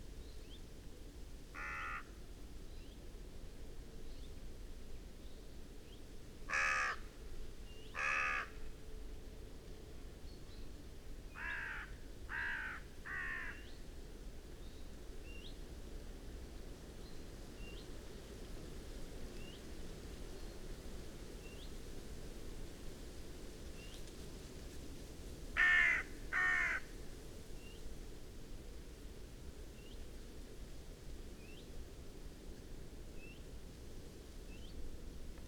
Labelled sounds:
Carrion Crow (Corvus corone)
- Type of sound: call